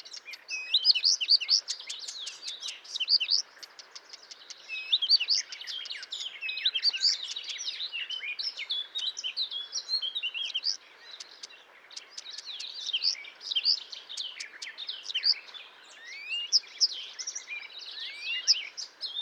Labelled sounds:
Blyth's Reed Warbler (Acrocephalus dumetorum)
- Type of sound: song